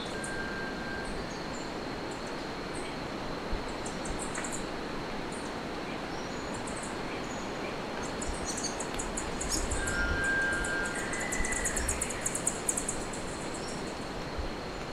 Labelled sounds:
Speckled Tanager (Ixothraupis guttata)
- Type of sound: flight call
- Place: Caracaraí, Roraima, Brazil
- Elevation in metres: 700
- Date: 2016-02-02 08:00